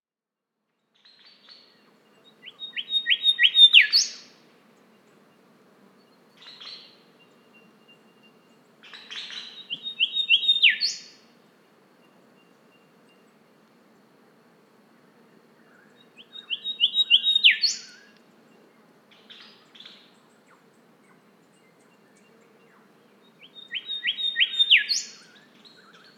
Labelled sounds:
Australian Golden Whistler (Pachycephala pectoralis)
- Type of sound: song
- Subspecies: youngi
- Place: Dunn's Swamp, Wollemi National Park, New South Wales, Australia
- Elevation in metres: 650
- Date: 2016-10-24 17:00